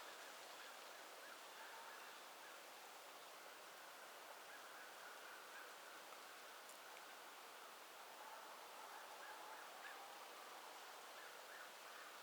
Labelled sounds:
American Crow (Corvus brachyrhynchos)
- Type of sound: call